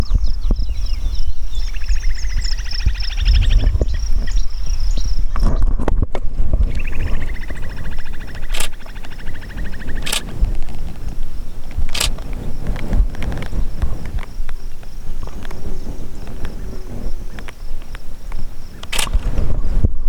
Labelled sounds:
Upland Sandpiper (Bartramia longicauda)
- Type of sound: alarm call, call, Chuckle while perched and in flight, Quiddyquit
- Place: Masonville Township (near Maplewood), Delta County, Michigan, United States
- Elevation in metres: 240
- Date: 2023-07-08 09:30